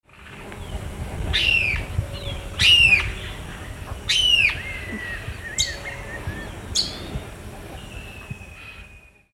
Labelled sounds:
White-eared Jacamar (Galbalcyrhynchus leucotis)
- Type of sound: call
- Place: Orellana: Laguna Añangu ('Napo Wildlife Center'), s-bank Río Napo, Ecuador
- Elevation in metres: 230
- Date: 1995-12-12